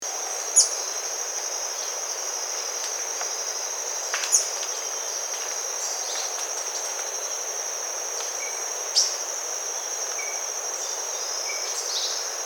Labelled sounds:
Scarlet-and-white Tanager (Chrysothlypis salmoni)
- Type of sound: call
- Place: Trail to the Rio Mira 4 km. west of Alto Tambo, Esmeraldas, Ecuador
- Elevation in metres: 500
- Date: 2008-01-20 08:50
- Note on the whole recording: calls from a female bird in a fruiting tree